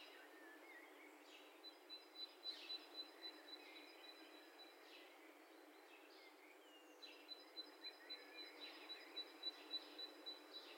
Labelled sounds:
House Sparrow (Passer domesticus)